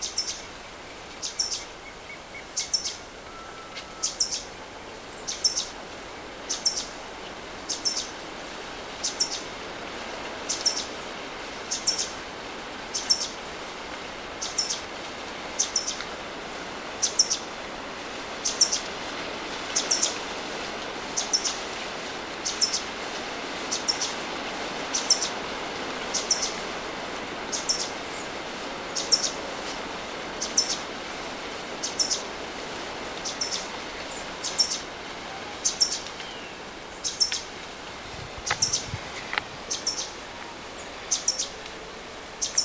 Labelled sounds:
Lesser Violetear (Colibri cyanotus)
- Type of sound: song